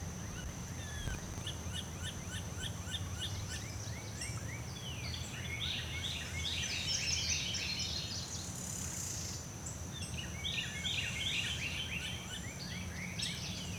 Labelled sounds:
Northern Cardinal (Cardinalis cardinalis)
- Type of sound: song, unusual
- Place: Red River National Wildlife Refuge- Headquarters Unit, Bossier Parish, Louisiana, United States
- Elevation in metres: 50
- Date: 2015-05-09 11:29